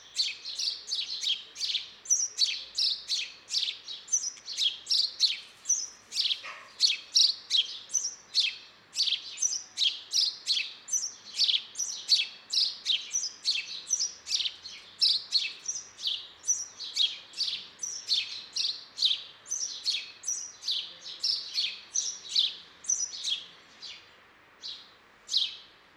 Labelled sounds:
House Sparrow (Passer domesticus)
- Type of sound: song
- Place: Arrondissement de Prades (near Villefranche-de-Conflent), Pyrénées-Orientales, Occitanie, France
- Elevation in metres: 440
- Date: 2021-03-27 14:47